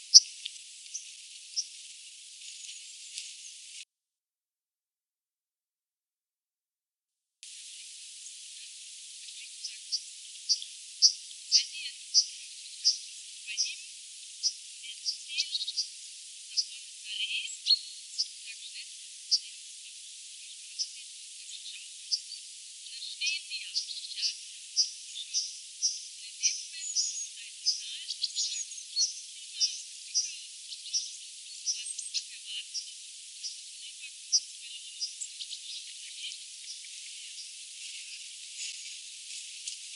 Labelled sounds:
White-throated Dipper (Cinclus cinclus)
- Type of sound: flight call